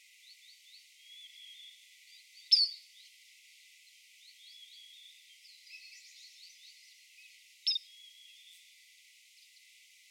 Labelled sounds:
Three-banded Plover (Charadrius tricollaris)
- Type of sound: call